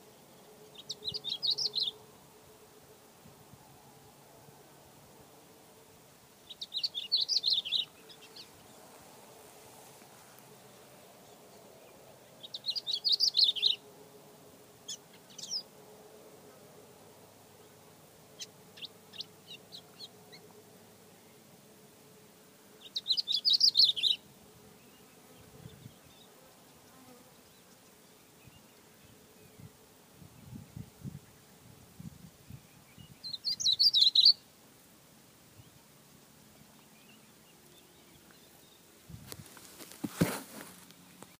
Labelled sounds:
Yellow-bellied Eremomela (Eremomela icteropygialis)
- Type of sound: song